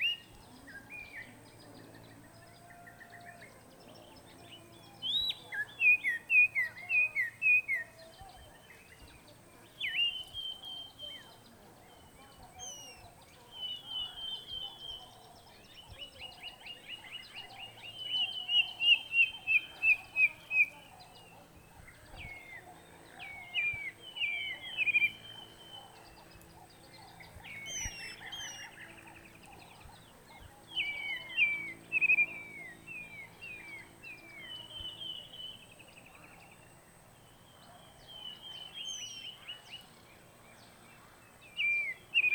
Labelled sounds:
Spotted Palm Thrush (Cichladusa guttata)
- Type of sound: song